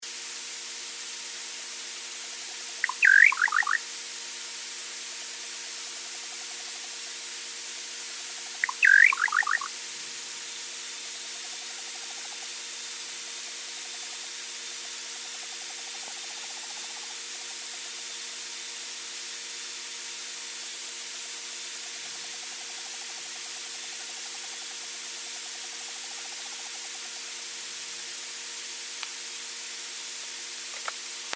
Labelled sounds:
Little Nightjar (Setopagis parvula)
- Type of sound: song
- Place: Estancia Perforacion, Santa Cruz dept., Bolivia
- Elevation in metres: 480
- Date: 2001-09-26 19:00
- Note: Agitated song in response to playback from a bird (same as XC150831) about 2m up in a shrub only 2m or so away from the mic in moderately open chaco vegetation with short grass amid clumps of shrubs. Notice the quiet 'pup' vocalizations between and after song phrases. Unfortunately, tape hiss is masking some of the sound. After playback, the bird flew by me very close (<1 m) with a 'butterfly' like wingbeat (slow downstroke, snapping upstroke). White throat was inflated and obvious while the bird was vocalizing